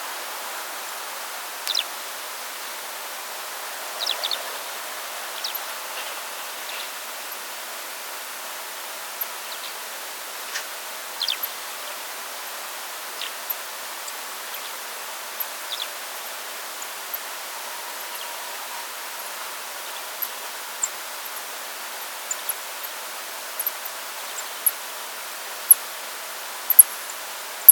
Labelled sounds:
Eurasian Skylark (Alauda arvensis)
- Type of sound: nocturnal flight call